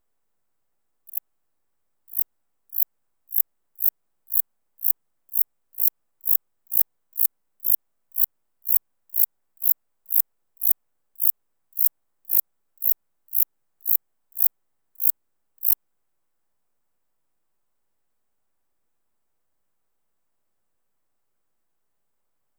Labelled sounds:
Basque Bush-cricket (Zeuneriana abbreviata)
- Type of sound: calling song
- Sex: male
- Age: adult
- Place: (Pyrénées Atlantiques) Buzy, Tourbiere d’ Ourte et Serruse, 8-VIII-2020 – loc 1, France
- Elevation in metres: 368
- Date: 2020-08-09 01:18
- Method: studio recording